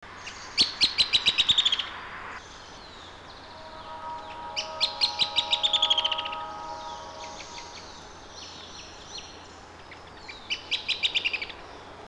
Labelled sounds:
Creamy-crested Spinetail (Cranioleuca albicapilla)
- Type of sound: song
- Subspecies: albigula
- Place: Tambomachay - near Cusco city, Peru
- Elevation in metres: 3725
- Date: 2008-01-24 07:00
- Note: 3 songs, the last one with fewer notes